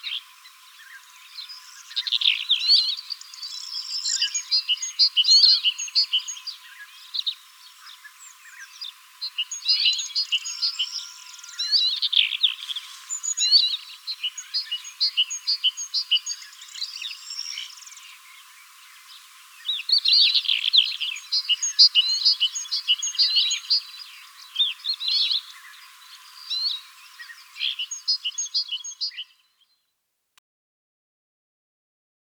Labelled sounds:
Western Black-eared Wheatear (Oenanthe hispanica)
- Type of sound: song